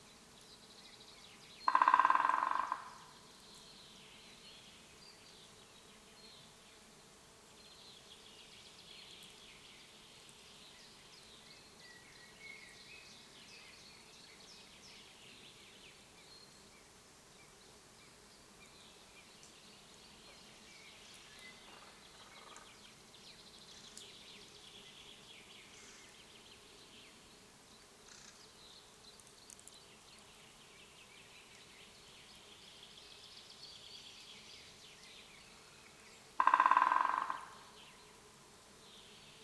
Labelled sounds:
Great Spotted Woodpecker (Dendrocopos major)
- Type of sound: drumming